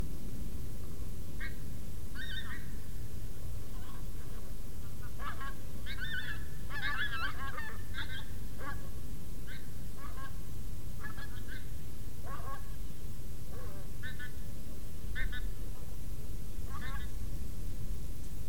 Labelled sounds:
Pink-footed Goose (Anser brachyrhynchus)
- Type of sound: flight call, nocturnal flight call
- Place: Great Britain (near Hunmanby), North Yorkshire, England, United Kingdom
- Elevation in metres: 60
- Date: 2022-02-12 02:00